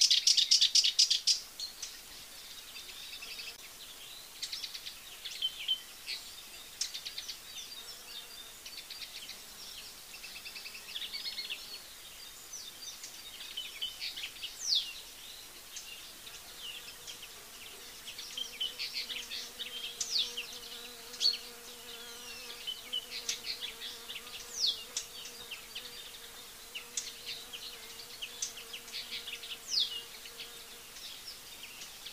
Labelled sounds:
Common Linnet (Linaria cannabina)